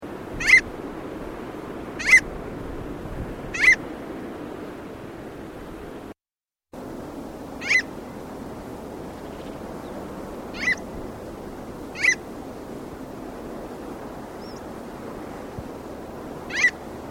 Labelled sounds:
Andean Flicker (Colaptes rupicola)
- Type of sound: call
- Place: Quebrada Mojón, Cochabamba, Bolivia
- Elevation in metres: 3300
- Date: 1992-09-03